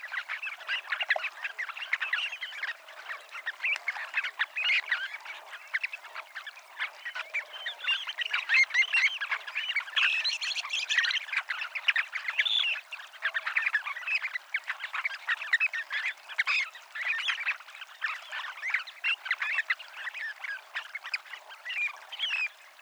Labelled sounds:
Dunlin (Calidris alpina)
- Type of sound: call